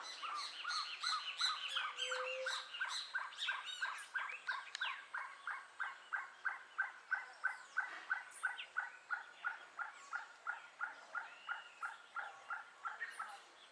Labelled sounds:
Russet-throated Puffbird (Hypnelus ruficollis)
- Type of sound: song
- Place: Cereté, Córdoba, Colombia
- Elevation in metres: 10
- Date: 2016-05-09 07:00
- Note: Managed landscape in a low density residential neighborhood adjacent to cattle pastures with some hedges and large trees. Recording edited for clarity using WavePad Sound Editor